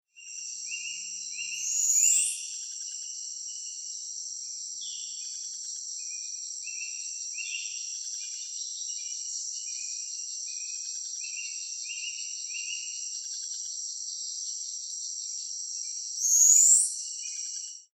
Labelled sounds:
Eye-ringed Flatbill (Rhynchocyclus brevirostris)
- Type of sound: call
- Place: La Selva biological station, Heredia, Costa Rica
- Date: 2010-03-14 06:30
- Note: (Background: Bright-rumped Attila)